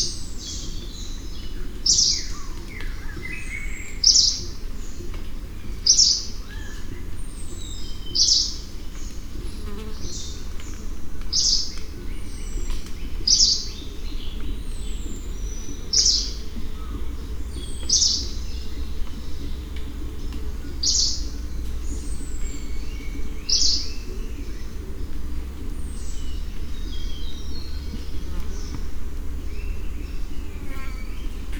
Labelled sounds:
Green Warbler (Phylloscopus nitidus)
- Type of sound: call